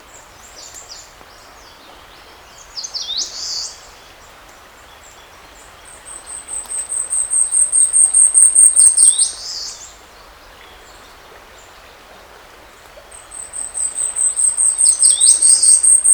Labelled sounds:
Asian Stubtail (Urosphena squameiceps)
- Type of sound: song